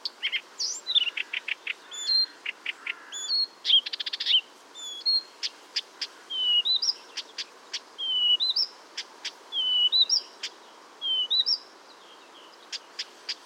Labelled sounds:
Blyth's Reed Warbler (Acrocephalus dumetorum)